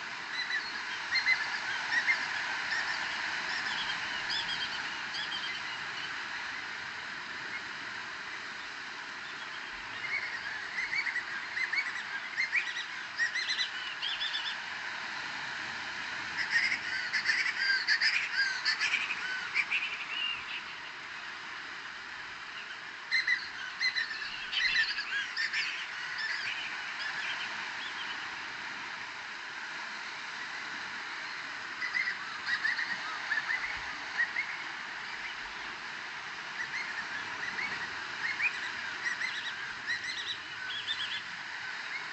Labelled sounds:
Barolo Shearwater (Puffinus baroli)